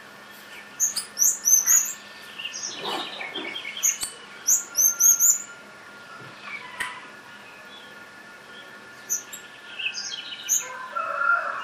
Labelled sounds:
Crowned Slaty Flycatcher (Griseotyrannus aurantioatrocristatus)
- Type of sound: song
- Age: adult
- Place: Reserva do Setor Sítio de Recreio Caraíbas-Goiânia, Goiás, Brazil
- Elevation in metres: 750
- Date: 2020-10-06 5:44